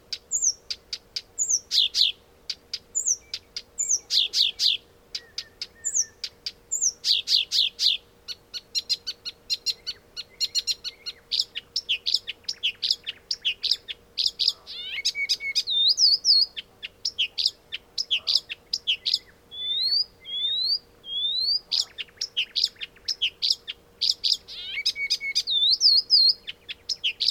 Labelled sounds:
Blyth's Reed Warbler (Acrocephalus dumetorum)
- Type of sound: song